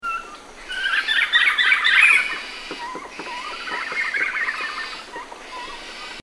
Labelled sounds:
Black-fronted Nunbird (Monasa nigrifrons)
- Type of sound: canto
- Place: Área 1 - Consultoria Terracal, Guadalupe-PI, Piauí, Brazil
- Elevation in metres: 200
- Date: 2015-03-12 10:20